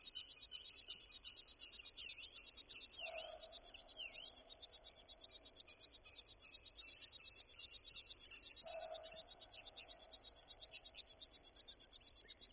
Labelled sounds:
River Warbler (Locustella fluviatilis)
- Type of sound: song